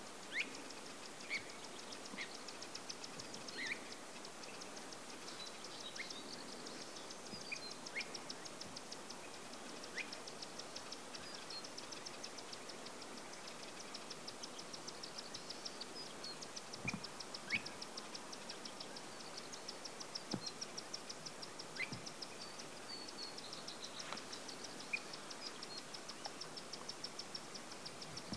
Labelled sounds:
Nutting's Flycatcher (Myiarchus nuttingi)
- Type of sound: call